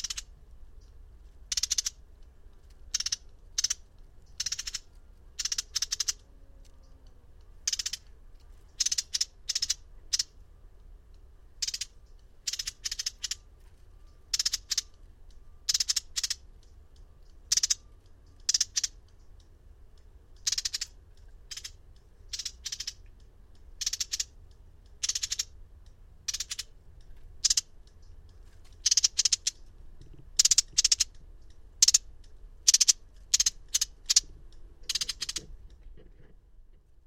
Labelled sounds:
Sinaloa Wren (Thryophilus sinaloa)
- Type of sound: call